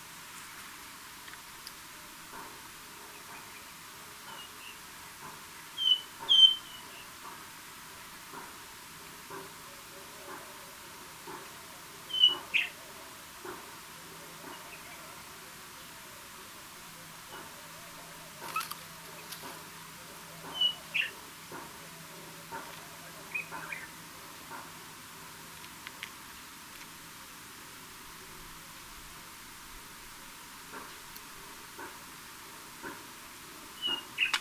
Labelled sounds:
White-spectacled Bulbul (Pycnonotus xanthopygos)
- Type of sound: song